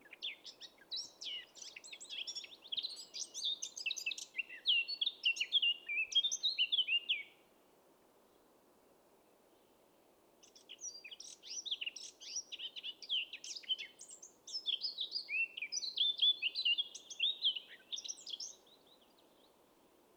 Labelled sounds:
Eurasian Blackcap (Sylvia atricapilla)
- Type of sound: song